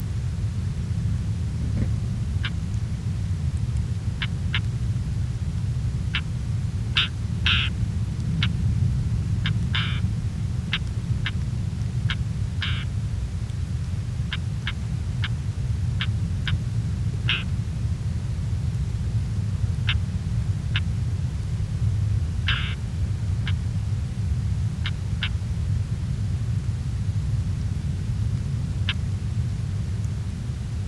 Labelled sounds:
Northern Wheatear (Oenanthe oenanthe)
- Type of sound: call
- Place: Tory Island, County Donegal, County Donegal, Ireland
- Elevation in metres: 10
- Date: 2021-08-08 07:00